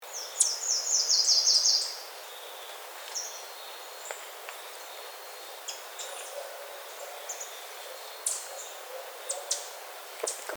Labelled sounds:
Variegated Bristle Tyrant (Pogonotriccus poecilotis)
- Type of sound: call
- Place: El 18, Valle del Cauca, Colombia
- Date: 2008-07-17 10:00